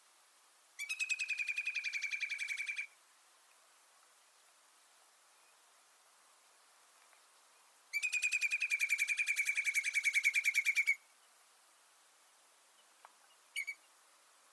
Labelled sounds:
Eurasian Whimbrel (Numenius phaeopus)